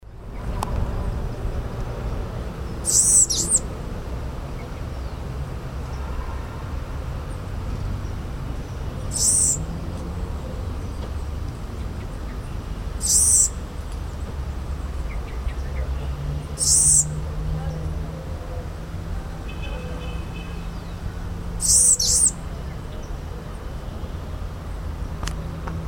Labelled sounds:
Crimson-breasted Finch (Rhodospingus cruentus)
- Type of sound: song
- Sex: male
- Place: Trujillo, La Libertad, Peru
- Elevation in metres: 50
- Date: 2014-01-13 15:30